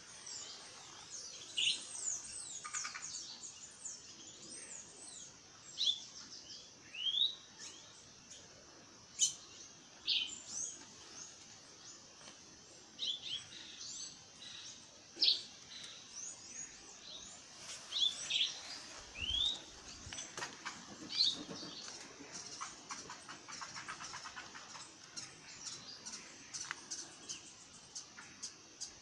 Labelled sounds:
Thick-billed Euphonia (Euphonia laniirostris)